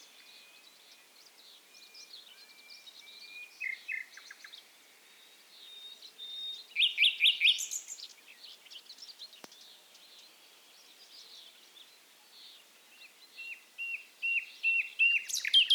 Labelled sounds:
Common Nightingale (Luscinia megarhynchos)
- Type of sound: song